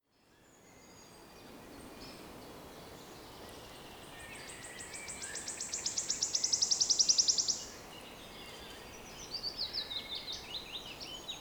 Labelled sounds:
Wood Warbler (Phylloscopus sibilatrix)
- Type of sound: song
- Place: Naturpark Stromberg-Heuchelberg, Baden-Württemberg, Germany
- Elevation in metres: 380
- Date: 2017-05-05 14:54
- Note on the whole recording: Mixed forest. High-pass filter 400 Hz 6 dB